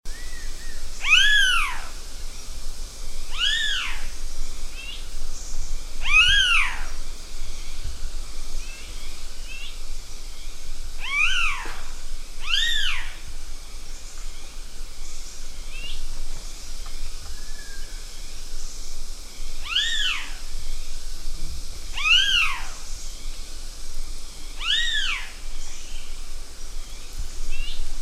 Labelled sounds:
Banded Broadbill (Eurylaimus javanicus)
- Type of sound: call
- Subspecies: pallidus
- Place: Seima Biodiversity Conservation Area - ONP Trail, Cambodia
- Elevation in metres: 150
- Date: 2012-03-20 13:00
- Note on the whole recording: Response to playback of similar calls - two birds present